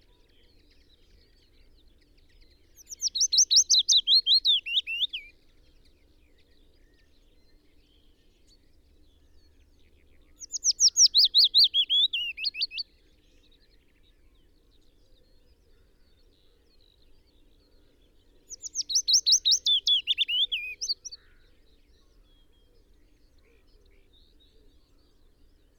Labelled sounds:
Willow Warbler (Phylloscopus trochilus)
- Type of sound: song